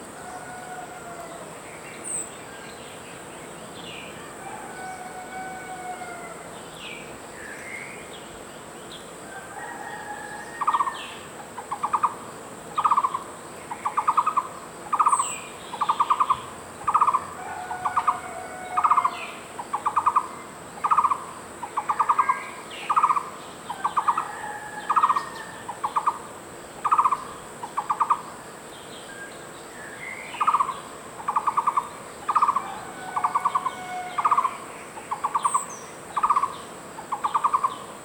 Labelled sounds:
Pale Thrush (Turdus pallidus)
- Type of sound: call
- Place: Taiwan, Nantou County, Taiwan Province
- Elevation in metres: 260
- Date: 2021-02-24 09:02